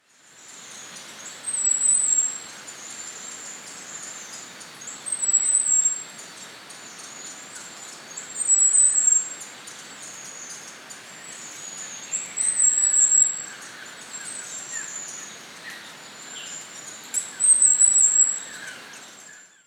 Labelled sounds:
Yellow-breasted Warbler (Phylloscopus montis)
- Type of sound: call, song
- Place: Silau Silau trail, Mount Kinabalu, Sabah, Borneo, Malaysia
- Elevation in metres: 1600
- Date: 2011-11-04 08:30